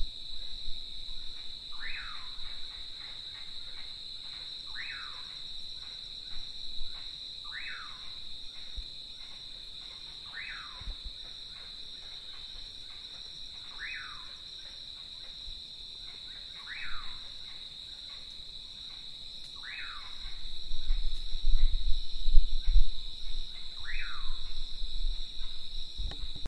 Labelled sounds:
Pauraque (Nyctidromus albicollis)
- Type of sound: song